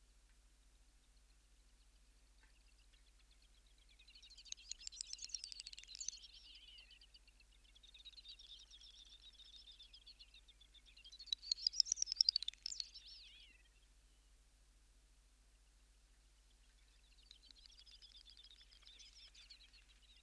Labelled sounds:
Great Snipe (Gallinago media)